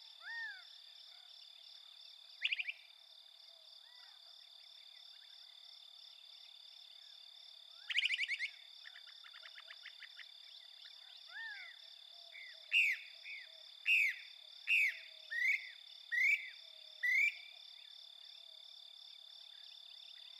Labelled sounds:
Brown-crested Flycatcher (Myiarchus tyrannulus)
- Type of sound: call